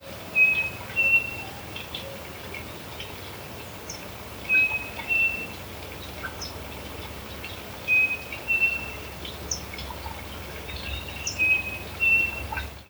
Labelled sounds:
Striped Cuckoo (Tapera naevia)
- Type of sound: song
- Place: Sítio Cachoeira, Carrancas, State of Minas Gerais, Brazil
- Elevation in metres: 1100
- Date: 2022-09-08 06:00